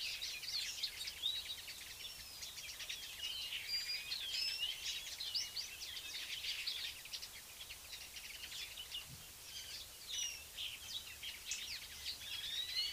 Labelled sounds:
Common Linnet (Linaria cannabina)